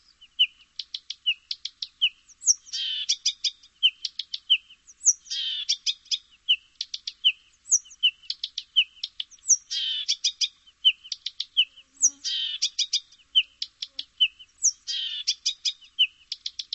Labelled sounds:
Blyth's Reed Warbler (Acrocephalus dumetorum)
- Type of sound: song